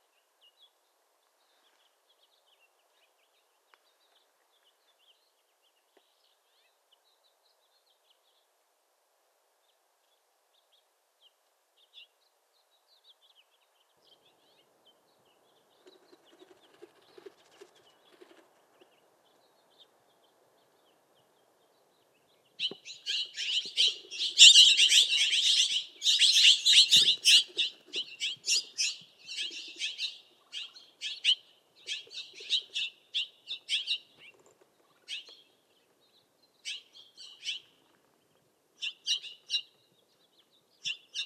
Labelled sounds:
Mexican Jay (Aphelocoma wollweberi)
- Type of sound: call